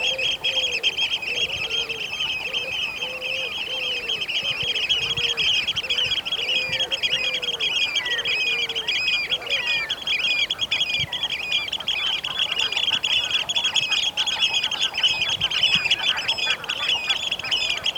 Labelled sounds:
Eurasian Oystercatcher (Haematopus ostralegus)
- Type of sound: display song